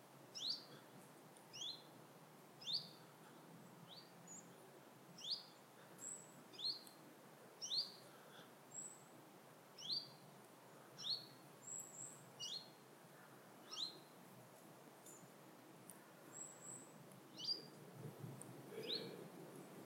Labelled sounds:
Common Chiffchaff (Phylloscopus collybita)
- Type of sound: call